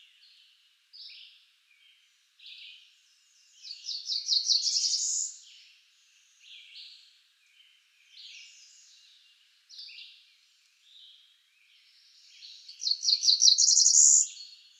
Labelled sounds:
Cerulean Warbler (Setophaga cerulea)
- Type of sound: song